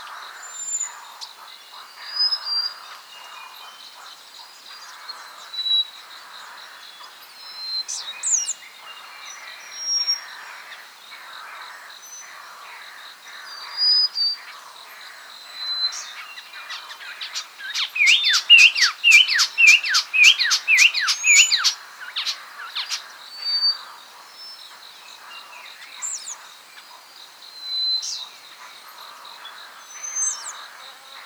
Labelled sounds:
Rufous-headed Tailorbird (Phyllergates heterolaemus)